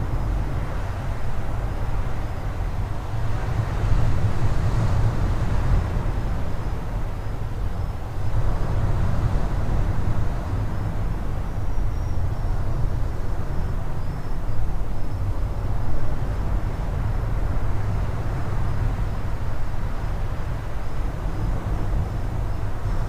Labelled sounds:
White-rumped Swift (Apus caffer)